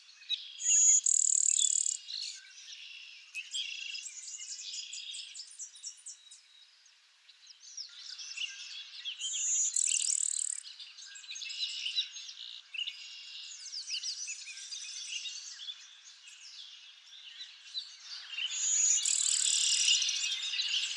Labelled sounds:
Blue-winged Warbler (Vermivora cyanoptera)
- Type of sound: song
- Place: Tawas Point State Park (near East Tawas), Iosco County, Michigan, United States
- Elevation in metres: 180
- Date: 2023-05-19 08:30